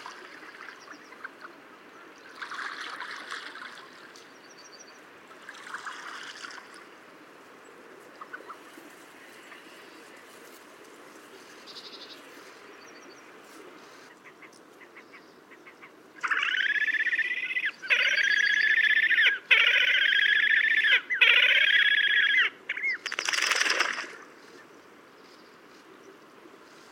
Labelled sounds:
Horned Grebe (Podiceps auritus)
- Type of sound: display